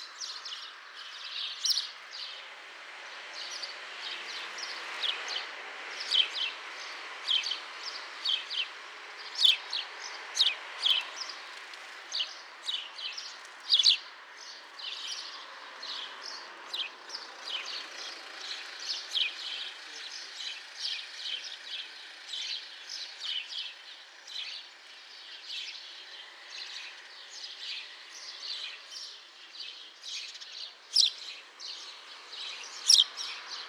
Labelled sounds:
Italian Sparrow (Passer italiae)